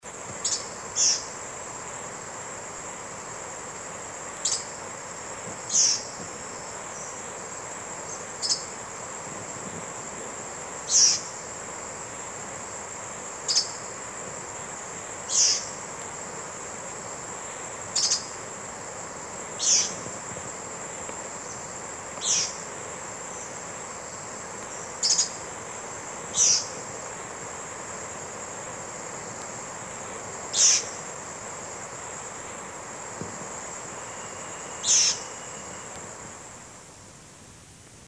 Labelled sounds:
Esmeraldas Antbird (Sipia nigricauda)
- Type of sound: call
- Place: Esmeraldas: El Placer, Ecuador
- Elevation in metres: 670
- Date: 1984-07-11